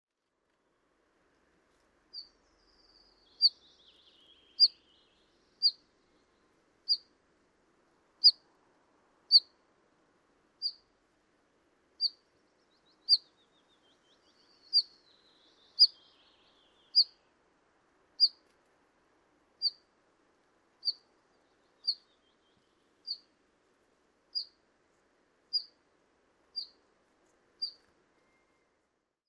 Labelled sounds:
Bluethroat (Luscinia svecica)
- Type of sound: alarm call
- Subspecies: svecica
- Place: Abisko National Park, Kiruna, Norrbottens län, Sweden
- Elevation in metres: 380
- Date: 2014-06-26 15:00
- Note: Alarm or anxiety call by female